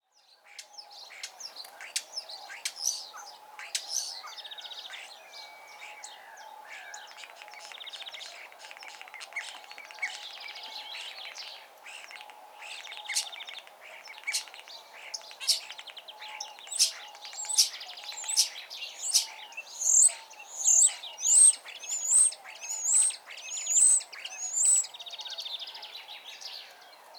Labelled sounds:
Common Starling (Sturnus vulgaris)
- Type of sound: song
- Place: Matsalu National Park, Ridala Parish, Läänemaa, Estonia
- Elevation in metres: 0
- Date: 2023-04-16 06:00
- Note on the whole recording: HPF Mimicry of Numenius arquata, Larus canus